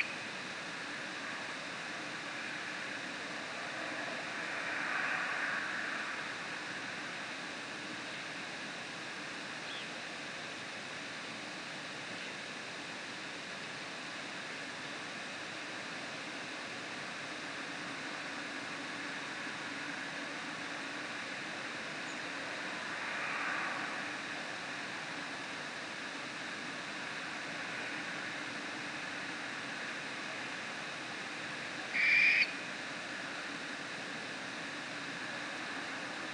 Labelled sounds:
American Barn Owl (Tyto furcata)